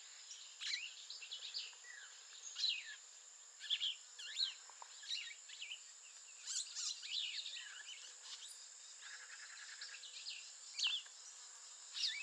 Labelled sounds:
Cassin's Vireo (Vireo cassinii)